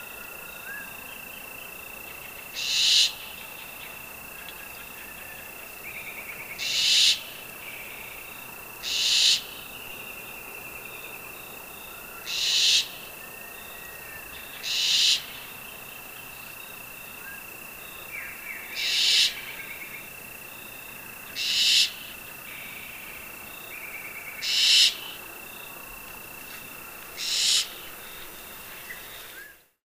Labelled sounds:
Great Horned Owl (Bubo virginianus)
- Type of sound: call